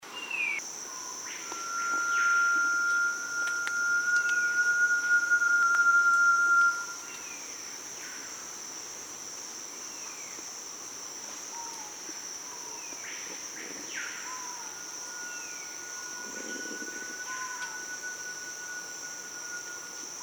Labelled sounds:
Brazilian Tinamou (Crypturellus strigulosus)
- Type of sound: song
- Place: Serra dos Carajás. Road to Salobo, Brazil
- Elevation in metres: 650
- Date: 2002-01-28 16:22